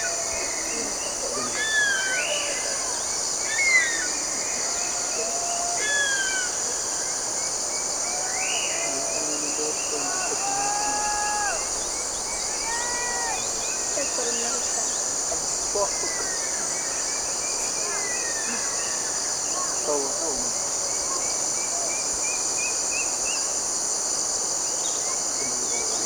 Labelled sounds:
Philippine Eagle (Pithecophaga jefferyi)
- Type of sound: call